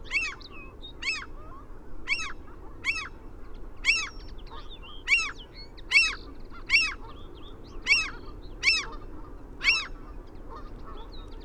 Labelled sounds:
Common Gull (Larus canus)